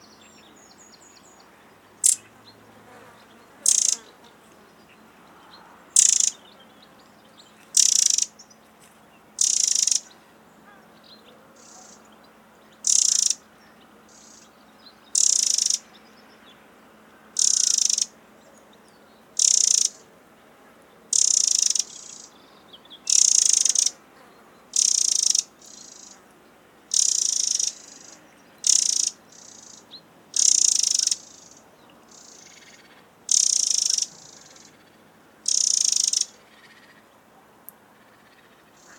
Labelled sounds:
Eurasian Wren (Troglodytes troglodytes)
- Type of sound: alarm call
- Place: Ballymoney, Wexford, County Wexford, Ireland
- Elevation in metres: 40
- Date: 2022-08-25 09:00